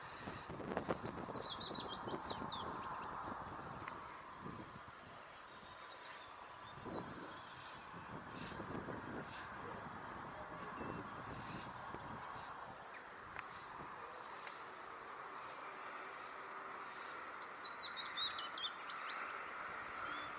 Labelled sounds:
Willow Warbler (Phylloscopus trochilus)
- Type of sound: song
- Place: Brederolaan, Eindhoven, Noord-Brabant, Netherlands
- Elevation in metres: 20
- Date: 2019-04-22 09:59